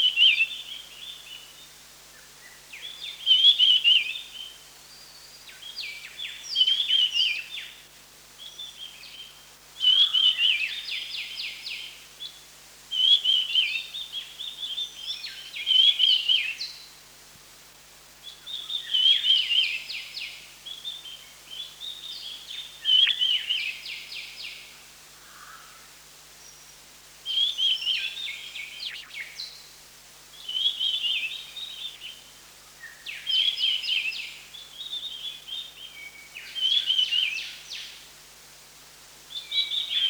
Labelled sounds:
Mountain Wren-Babbler (Gypsophila crassa)
- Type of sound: song